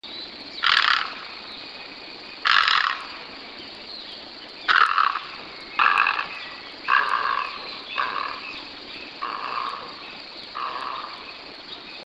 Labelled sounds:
Great Egret (Ardea alba)
- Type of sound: flight call
- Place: Fazenda Castanheiras (APA -Bororé - Colonia) São Paulo, SP, Brazil
- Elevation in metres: 760
- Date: 2009-02-17 11:00